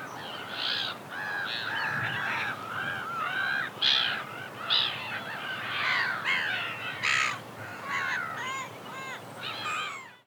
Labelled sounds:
Black-headed Gull (Chroicocephalus ridibundus)